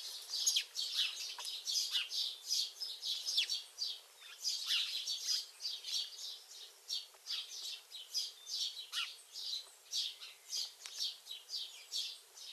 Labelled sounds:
House Sparrow (Passer domesticus)